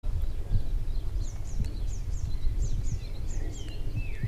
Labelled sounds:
Eurasian Blue Tit (Cyanistes caeruleus)
- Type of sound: song
- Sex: male
- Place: lora del río, sevilla, andalucía, Spain
- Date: 2014-03-22
- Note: One type song of two recorded of this males. Part 2 of 2. Mediterranean mixed forest with Pinus Pinea, Quercus Spp, Olea Europaea, and bushes of Cistus, Spp, Mirtus Comunis and another species. Uno de los dos cantos grabados de este macho. parte 2 de 2. Bosque mediterráneo con olivos, encinas y pinos y abundante matorral de jara, mirto y otras especies